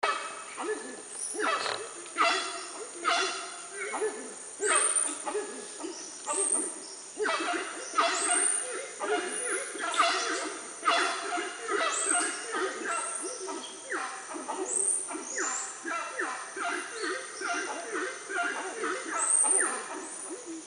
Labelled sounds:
Horned Screamer (Anhima cornuta)
- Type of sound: song
- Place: Sustanable Development Reserve Mamiraua, Brazil
- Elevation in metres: 40
- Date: 2009-09-22